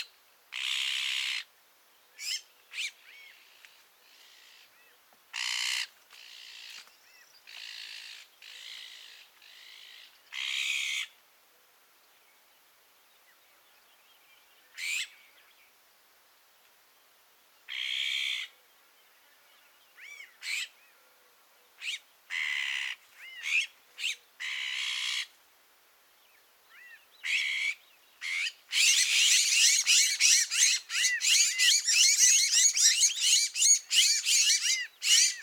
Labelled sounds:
Iberian Magpie (Cyanopica cooki)